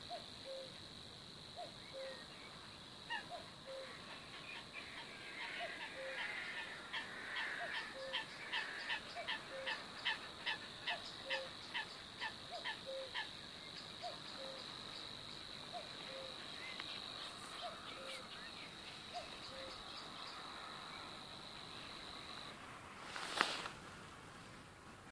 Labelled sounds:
Savi's Warbler (Locustella luscinioides)
- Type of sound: song